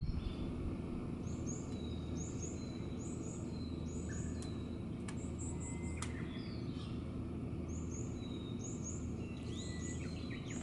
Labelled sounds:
Varied Tit (Sittiparus varius)
- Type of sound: song
- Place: Akiyoshidai Bus Stop (near Mine-shi), Yamaguchi-ken, Japan
- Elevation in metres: 200
- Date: 2018-05-08 05:40